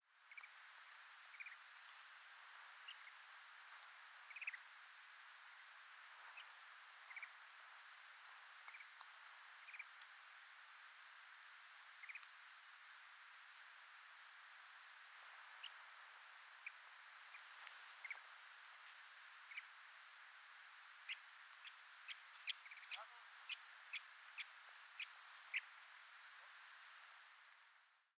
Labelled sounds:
Lesser Sand Plover (Charadrius mongolus)
- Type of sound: call
- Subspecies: pamirensis
- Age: adult
- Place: Rabat Sasök-Kul', Вилояти Мухтори Кӯҳистони Бадахшон, Tajikistan
- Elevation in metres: 3900
- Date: 2022-06-18 09:00